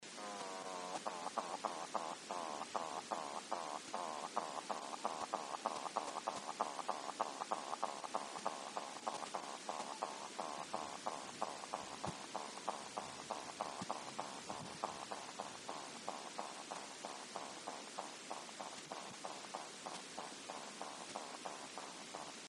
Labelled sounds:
Willow Ptarmigan (Lagopus lagopus)
- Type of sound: call
- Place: Tanada Lake, Wrangell - St. Elias National Park, Alaska, United States
- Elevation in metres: 902
- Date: 2015-04-14 09:38